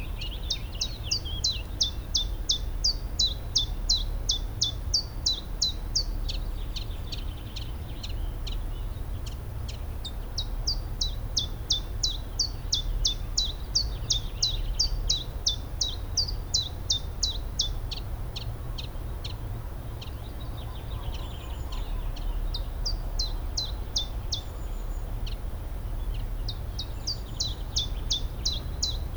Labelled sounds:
Common Chiffchaff (Phylloscopus collybita)
- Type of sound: song